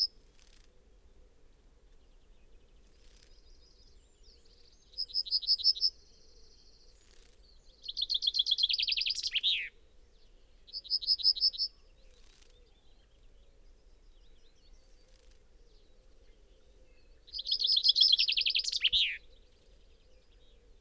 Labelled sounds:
Common Chaffinch (Fringilla coelebs)
- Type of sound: song